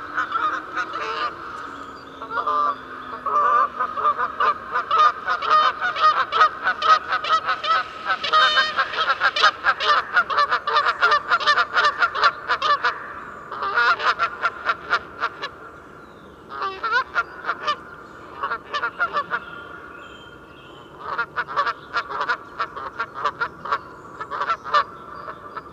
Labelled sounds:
Canada Goose (Branta canadensis)
- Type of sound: call